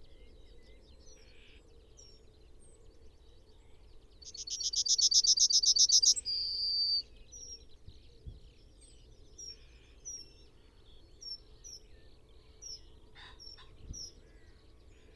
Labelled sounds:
Yellowhammer (Emberiza citrinella)
- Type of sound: song